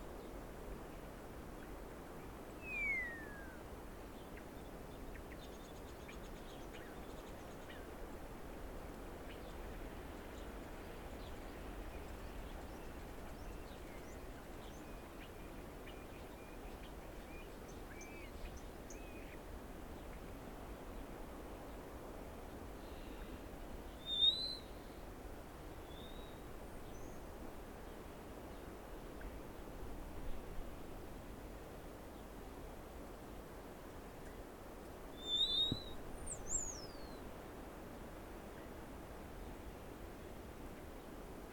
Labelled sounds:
Common Starling (Sturnus vulgaris)